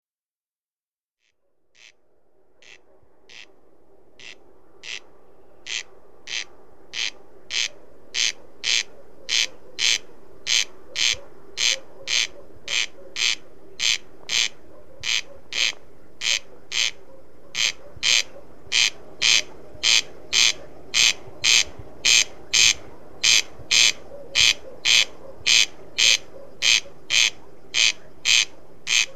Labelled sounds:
Corn Crake (Crex crex)
- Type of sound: call, song
- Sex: male
- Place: Tisza River floodplain meadow, Balsa, Szabolcs-Szatmár-Bereg, Hungary
- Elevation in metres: 100
- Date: 2003-06-04 23:00
- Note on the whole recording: The original WAV compressed to MP3 (128kbps). There is no additional noise filtering